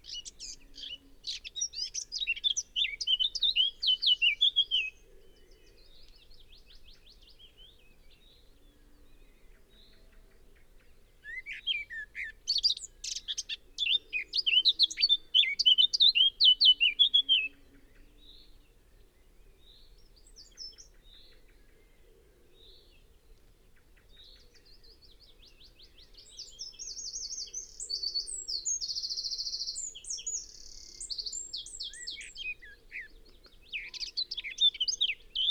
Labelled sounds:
Eurasian Blackcap (Sylvia atricapilla)
- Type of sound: song